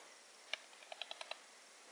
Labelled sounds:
Short-eared Owl (Asio flammeus)
- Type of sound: flight call
- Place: Lawki Swamp, Biebrza NP, Gm. Trzcianne, moniecki, podlaskie, Poland
- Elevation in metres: 100
- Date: 2020-05-20 00:55